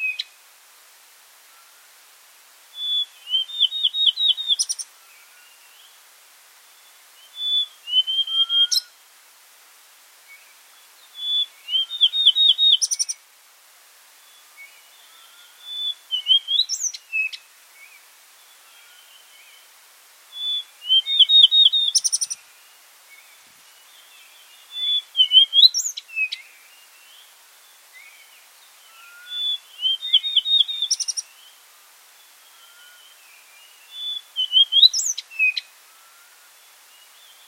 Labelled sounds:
Brown Scrub Robin (Cercotrichas signata)
- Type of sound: song